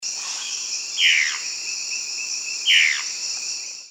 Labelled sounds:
Reddish-winged Bare-eye (Phlegopsis erythroptera)
- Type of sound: call
- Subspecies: ustulata
- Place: Reserva Extrativista Alto Juruá. Foz do Tejo, Brazil
- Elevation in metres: 220
- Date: 1999-09-30 08:38
- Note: Terra firme forest. Male, after playback